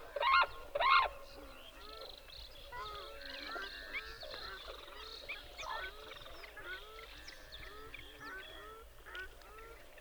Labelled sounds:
Sarus Crane (Antigone antigone)
- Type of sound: call